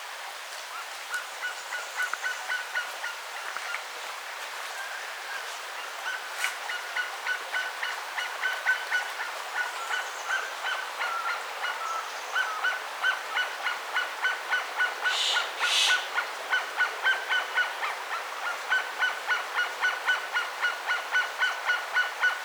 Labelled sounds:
Bearded Guan (Penelope barbata)
- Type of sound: call
- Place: Zamora-Chinchipe: Tapichalaca reserve, Ecuador
- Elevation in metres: 2500
- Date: 2023-12-25 06:30